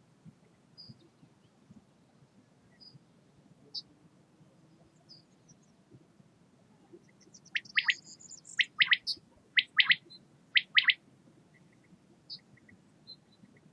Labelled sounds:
Common Quail (Coturnix coturnix)
- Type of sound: song